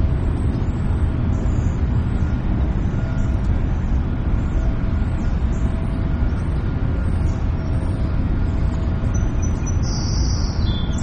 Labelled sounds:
Song Sparrow (Melospiza melodia)
- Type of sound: song